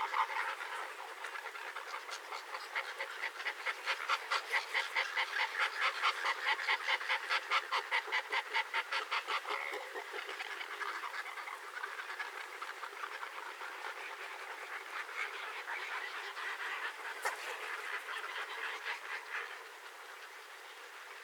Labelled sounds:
Antarctic Petrel (Thalassoica antarctica)